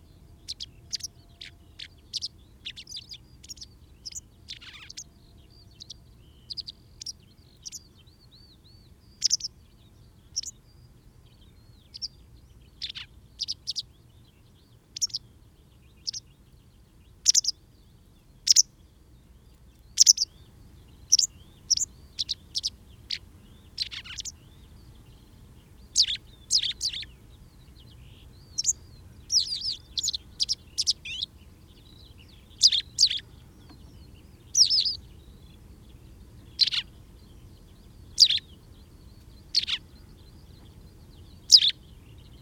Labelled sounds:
White Wagtail (Motacilla alba)
- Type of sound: song